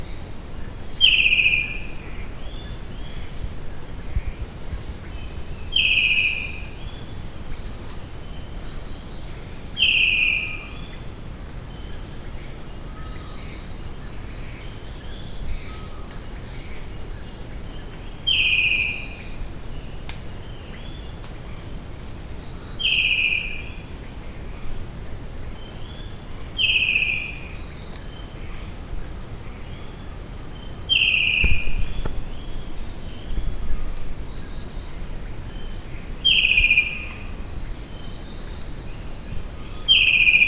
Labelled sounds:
White-breasted Wood Wren (Henicorhina leucosticta)
- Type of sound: subsong
- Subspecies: pittieri
- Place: Reserva Natural La Isla Escondida, Orito, Putumayo, Colombia
- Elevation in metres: 850
- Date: 2020-01-06 06:00